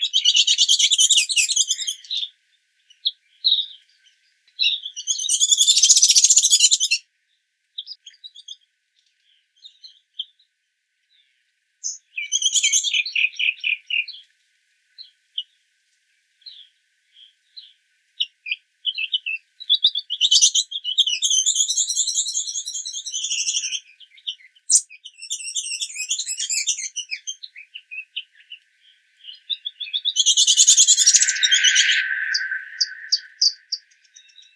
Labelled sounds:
Amethyst Sunbird (Chalcomitra amethystina)
- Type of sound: song
- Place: Klerksdorp, Southern DC, North West, South Africa
- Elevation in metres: 1300
- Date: 2018-12-04 06:00